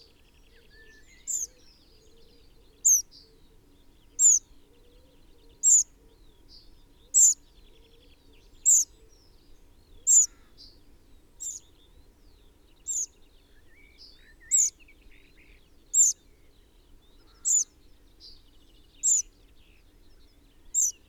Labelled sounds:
Eurasian Wren (Troglodytes troglodytes)